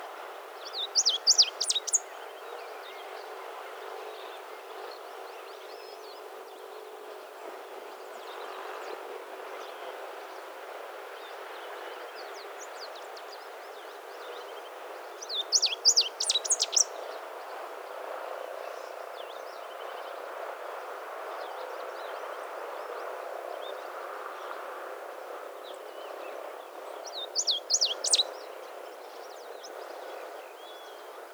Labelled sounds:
Chestnut-throated Seedeater (Sporophila telasco)
- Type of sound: song
- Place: Manglaralto (near Olon), Santa Elena, Santa Elena, Ecuador
- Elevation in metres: 10
- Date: 2023-01-29 09:00